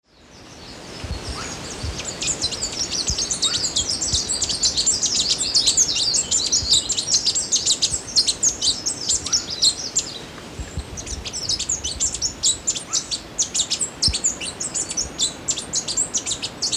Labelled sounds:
Plushcap (Catamblyrhynchus diadema)
- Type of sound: song
- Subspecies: diadema
- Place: Pichincha: sw-slope of Volcán Corazon, Ecuador
- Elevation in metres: 3300
- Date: 1995-01-21 06:20